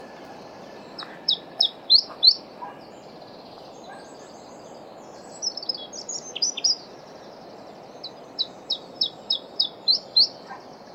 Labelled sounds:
Iberian Chiffchaff (Phylloscopus ibericus)
- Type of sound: song
- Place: Vigo (near As Regadas), Pontevedra, Galicia, Spain
- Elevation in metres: 70
- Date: 2023-04-04 09:30